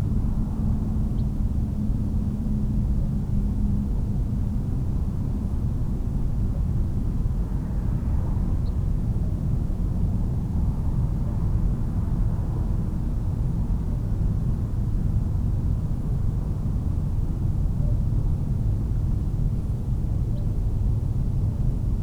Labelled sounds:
Ortolan Bunting (Emberiza hortulana)
- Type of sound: nocturnal flight call
- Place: Fléron, Liège, Wallonie, Belgium
- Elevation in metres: 200
- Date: 2023-07-18 02:24